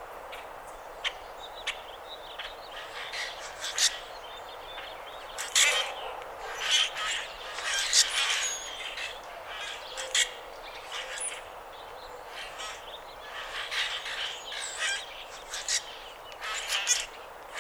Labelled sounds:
Common Grackle (Quiscalus quiscula)
- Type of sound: song